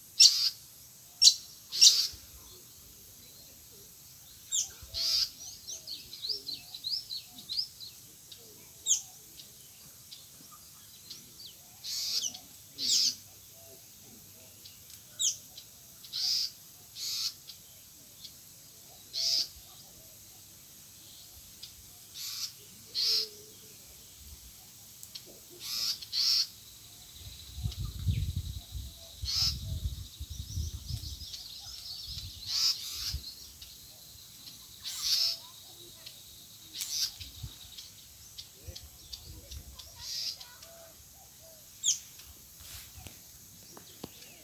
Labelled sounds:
Broad-billed Flycatcher (Myiagra ruficollis)
- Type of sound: song